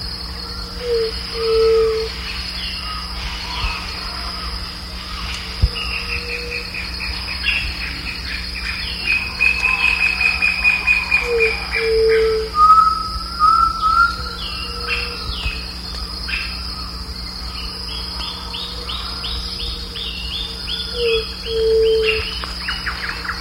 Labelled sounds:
White-tipped Dove (Leptotila verreauxi)
- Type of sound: song